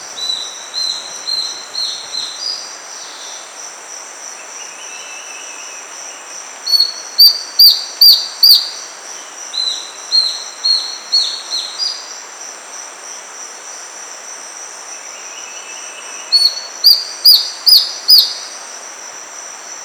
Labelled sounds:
Magdalena Antbird (Sipia palliata)
- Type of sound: song
- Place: San Francisco, Antioquia, Colombia
- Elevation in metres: 340
- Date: 2021-12-11 08:00